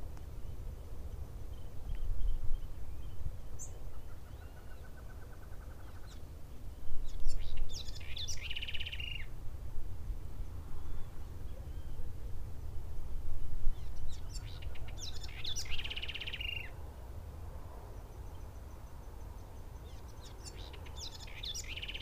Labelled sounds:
House Wren (Troglodytes aedon)